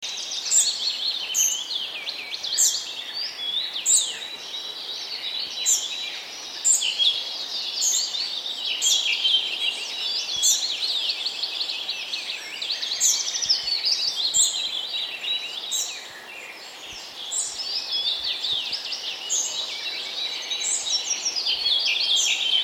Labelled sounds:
Spotted Flycatcher (Muscicapa striata)
- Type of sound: song
- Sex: male
- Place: Siikalahti, Parikkala, South Karelia, Finland
- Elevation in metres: 70
- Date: 2015-06-05 05:43